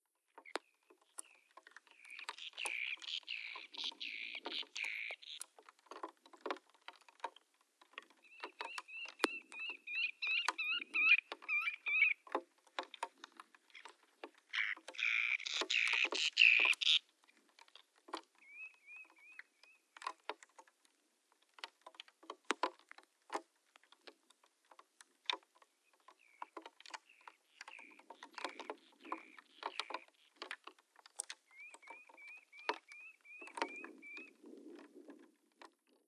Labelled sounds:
Surfbird (Calidris virgata)
- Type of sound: call, song
- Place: Yukon, Unorganized, Yukon, Yukon Territory, Canada
- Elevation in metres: 1800
- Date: 2018-06-26 23:30
- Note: Filtered to remove some wind noise